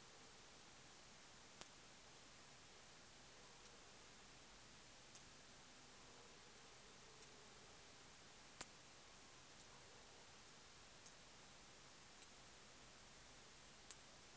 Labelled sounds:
Speckled Bush-cricket (Leptophyes punctatissima)
- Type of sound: calling song